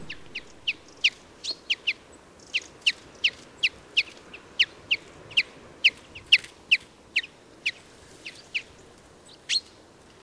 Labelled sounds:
Common Chaffinch (Fringilla coelebs)
- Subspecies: coelebs